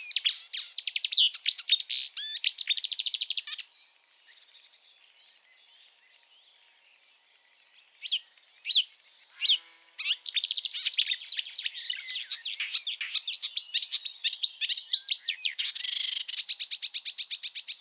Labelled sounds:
Marsh Warbler (Acrocephalus palustris)
- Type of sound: song